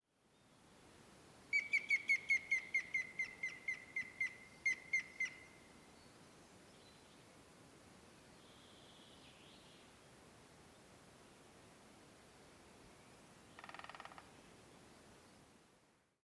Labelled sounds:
Grey-headed Woodpecker (Picus canus)
- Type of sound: drumming, song
- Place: Nordvik, Bergen, Vestland, Norway
- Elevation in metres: 60
- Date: 2021-04-17 09:30
- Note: Both drumming and singing